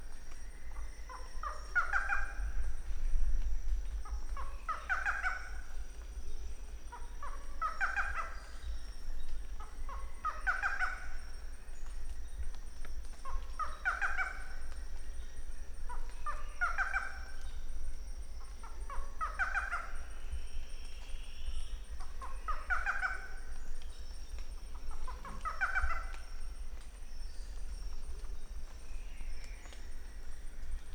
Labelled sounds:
Barred Forest Falcon (Micrastur ruficollis)
- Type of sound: song
- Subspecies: concentricus
- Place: Reserva Biologica do Gurupi, Brazil
- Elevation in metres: 190
- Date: 2013-07-15 06:00
- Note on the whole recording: Same individual as XC147162, but "laughing call" after playback. In degraded terra firme forest